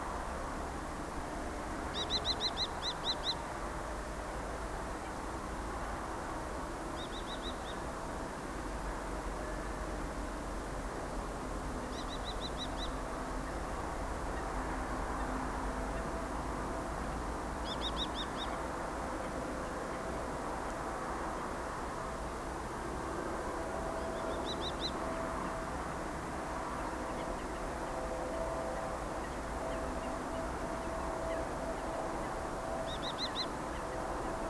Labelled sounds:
Common Kestrel (Falco tinnunculus)